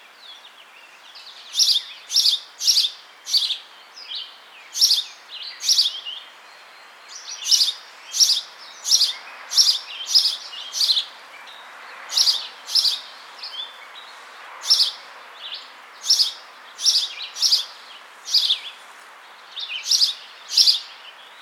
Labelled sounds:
House Sparrow (Passer domesticus)
- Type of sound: song